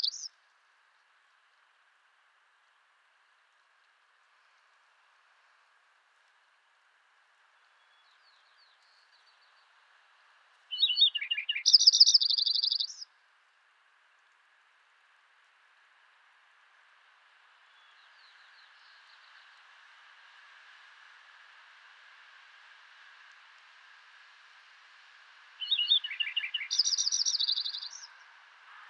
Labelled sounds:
Lincoln's Sparrow (Melospiza lincolnii)
- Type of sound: song